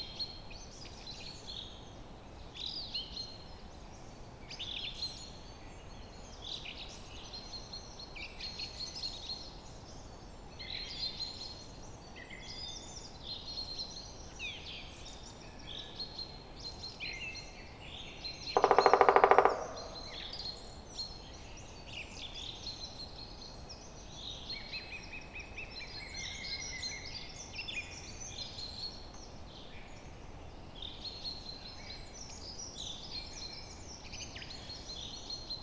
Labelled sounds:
Eurasian Three-toed Woodpecker (Picoides tridactylus)
- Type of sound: drumming